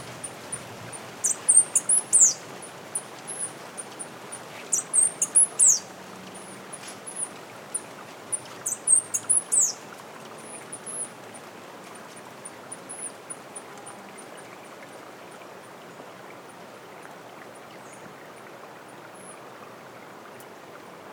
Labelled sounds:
Chestnut-capped Brushfinch (Arremon brunneinucha)